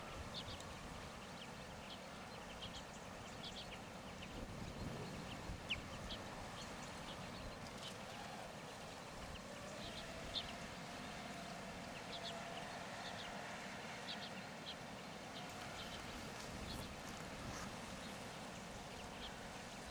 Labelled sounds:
Common Redpoll (Acanthis flammea)
- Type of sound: flight call
- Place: Carolles, Manche, Normandie, France
- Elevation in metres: 40
- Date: 2021-10-17 08:00